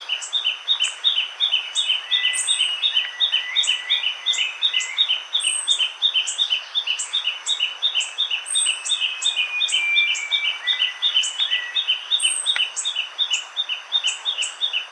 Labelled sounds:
Little Spiderhunter (Arachnothera longirostra)
- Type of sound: song
- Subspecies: buettikoferi
- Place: Danum Valley Field Centre, Danum Valley, Sabah, Borneo, Malaysia
- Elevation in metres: 600
- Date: 2009-07-20 07:30